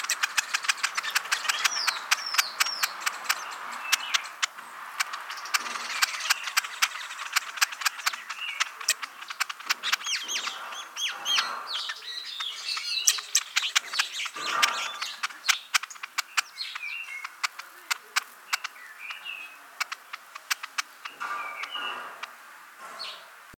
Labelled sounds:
Speke's Weaver (Ploceus spekei)